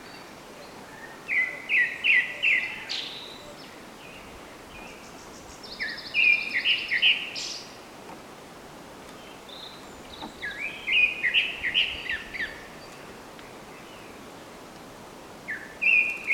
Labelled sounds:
Grey-backed Thrush (Turdus hortulorum)
- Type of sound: song